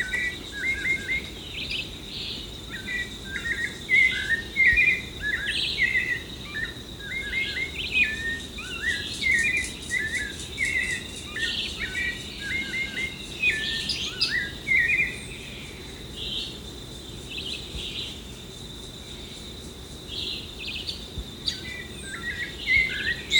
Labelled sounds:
White-necked Thrush (Turdus albicollis)
- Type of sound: song